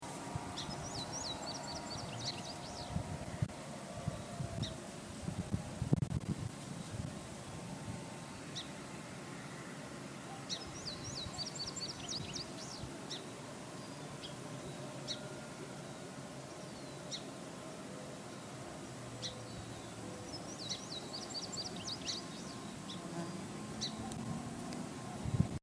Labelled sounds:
Indigo Bunting (Passerina cyanea)
- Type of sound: song
- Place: Palo Verde Ecological Reserve, Riverside County, California, United States
- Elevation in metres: 90
- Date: 2013-05-25 8:24